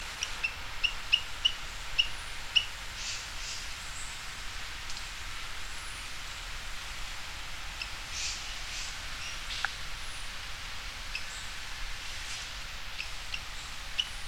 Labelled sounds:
Eared Pygmy Tyrant (Myiornis auricularis)
- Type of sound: call
- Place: Itatiaia National Park, Rio de Janeiro, Brazil
- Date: 2004-07-29 10:15
- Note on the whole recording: ID certainty 100%. (Archiv. tape 327 side A track 1 seq. A)